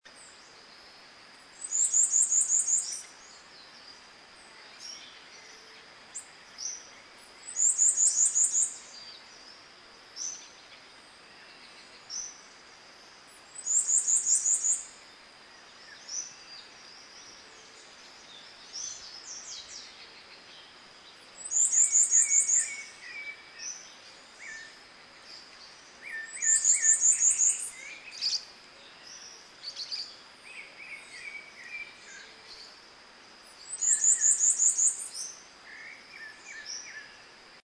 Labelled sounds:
Temminck's Seedeater (Sporophila falcirostris)
- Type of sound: song
- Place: Boa Nova, Wet Forest, state of Bahia, Brazil
- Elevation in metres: 820
- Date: 2010-02-01 08:19